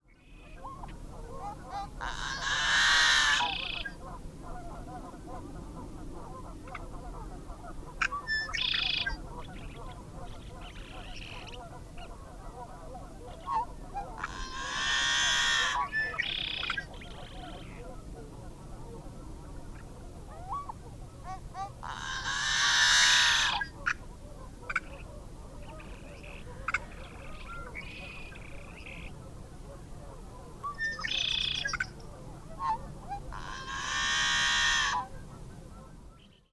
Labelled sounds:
Yellow-headed Blackbird (Xanthocephalus xanthocephalus)
- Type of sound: call
- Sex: male
- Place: Walden Reservoir, Jackson Co., Colorado, United States
- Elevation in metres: 2500
- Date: 2017-04-30 9:25
- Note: Natural vocalization from a water side willow